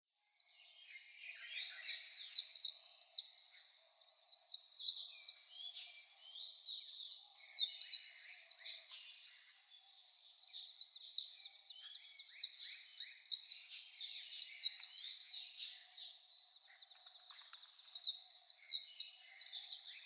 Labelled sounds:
Swinhoe's White-eye (Zosterops simplex)
- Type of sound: dawn song
- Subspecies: simplex
- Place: Tianlin Community, Shanghai, China
- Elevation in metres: 10
- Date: 2022-03-30 06:00
- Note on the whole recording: Mic: Rode VideoMic NTG Recorder: Zoom H1n